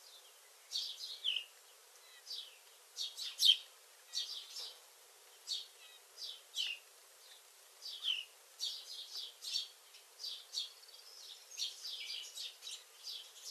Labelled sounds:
House Sparrow (Passer domesticus)